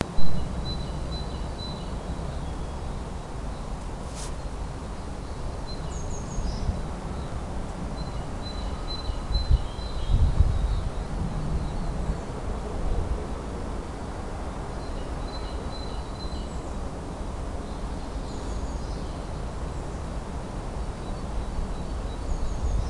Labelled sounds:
Great Tit (Parus major)
- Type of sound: call
- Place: Great Britain (near Loughborough), Leicestershire, England, United Kingdom
- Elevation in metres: 80
- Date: 2019-04-09 13:00